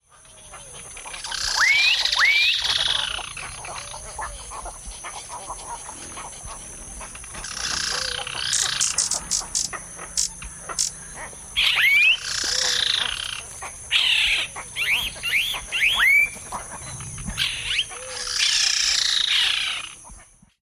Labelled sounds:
Yellow-chinned Spinetail (Certhiaxis cinnamomeus)
- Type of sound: song
- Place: Los Llanos, Apure, Venezuela
- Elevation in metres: 90
- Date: 2007-03-30 00:00